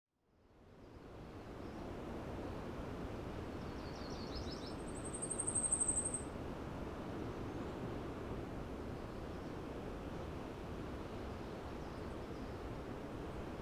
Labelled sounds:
Blackpoll Warbler (Setophaga striata)
- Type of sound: song
- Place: Owls Head, Nova Scotia, Canada
- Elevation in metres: 10
- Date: 2021-06-21
- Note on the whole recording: Bird recorded with an autonomous recording unit in conifer patch near headland